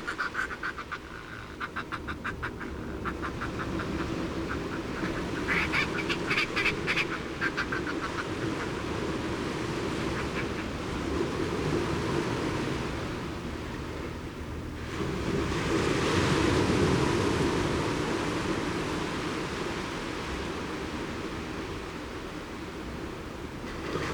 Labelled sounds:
Northern Fulmar (Fulmarus glacialis)
- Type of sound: call